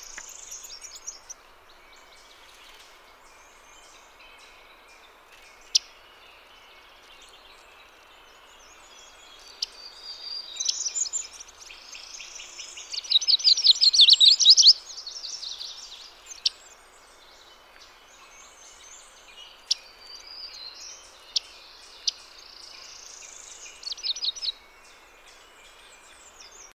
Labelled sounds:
Myrtle Warbler (Setophaga coronata)